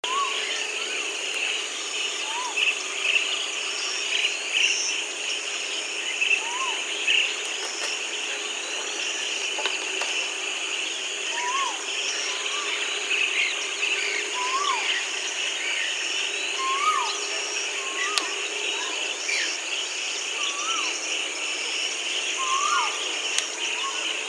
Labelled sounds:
Blue-tailed Bee-eater (Merops philippinus)
- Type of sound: flight call
- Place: Phra Non, Mueang Nakhon Sawan District, Nakhon Sawan, Thailand
- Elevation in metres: 30
- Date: 2019-01-10 17:30